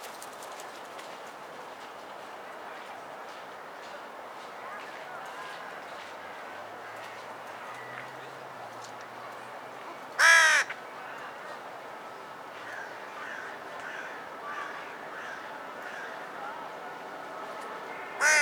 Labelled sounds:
Carrion Crow (Corvus corone)
- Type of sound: call